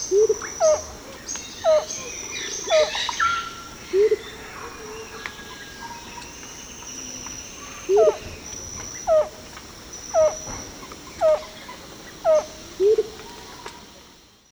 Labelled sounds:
Amazonian Antpitta (Hylopezus berlepschi)
- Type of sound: Song